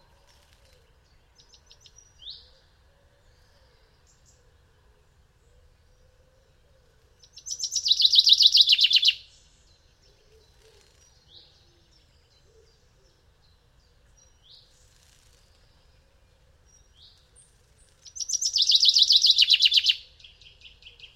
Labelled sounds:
Common Chaffinch (Fringilla coelebs)
- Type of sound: song